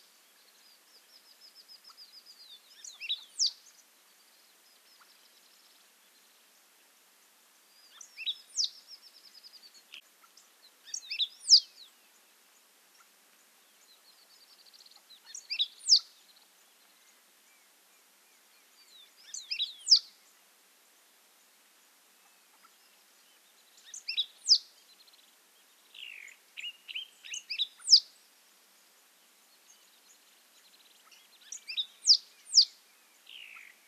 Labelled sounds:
Pampa Finch (Embernagra platensis)
- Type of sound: song